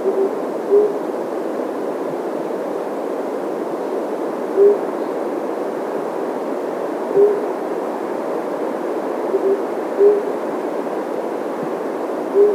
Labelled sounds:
Flammulated Owl (Psiloscops flammeolus)
- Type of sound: song